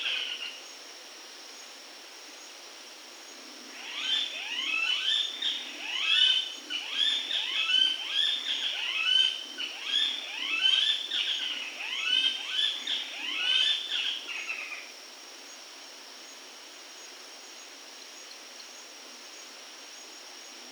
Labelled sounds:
Blackish Rail (Pardirallus nigricans)
- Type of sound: song